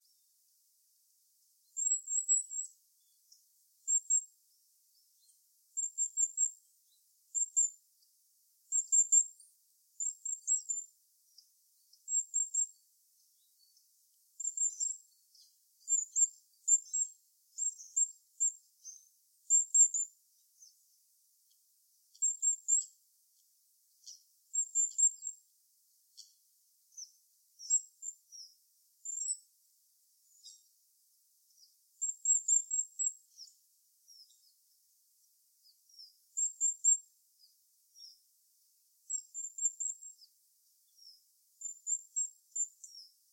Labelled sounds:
Common Firecrest (Regulus ignicapilla)
- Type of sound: call
- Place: Bloemendaal, Bloemendaal, North Holland, Netherlands
- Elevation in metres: 10
- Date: 2013-09-04 12:00